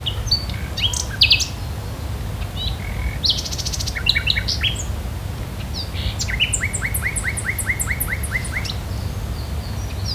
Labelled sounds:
Common Nightingale (Luscinia megarhynchos)
- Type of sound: song
- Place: Leiden, Leiden, Zuid-Holland, Netherlands
- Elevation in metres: 0
- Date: 2023-05-03 21:27